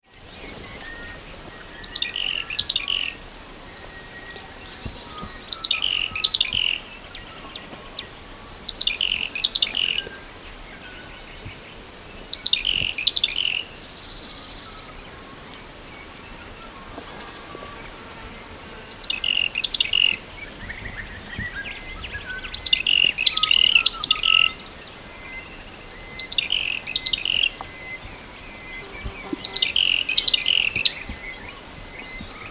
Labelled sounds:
Red-capped Robin (Petroica goodenovii)
- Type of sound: call
- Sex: male
- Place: Cunnamulla, Paroo Shire, Queensland, Australia
- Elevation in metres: 200
- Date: 2016-09-04 09:30
- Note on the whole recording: Typical call